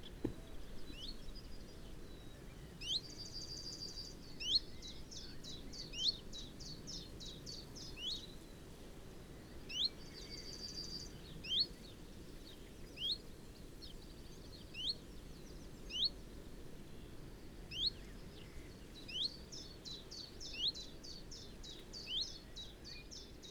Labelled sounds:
Common Chiffchaff (Phylloscopus collybita)
- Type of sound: call, song
- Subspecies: collybita
- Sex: female, male
- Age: adult
- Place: Ryedale District (near Helperthorpe), North Yorkshire, England, United Kingdom
- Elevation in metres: 80
- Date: 2022-06-05 07:44
- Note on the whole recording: Chiffchaff call ... song ... not edited ... background noise ... recorded close to nest site ... female coming to nest ... male singing in tree opposite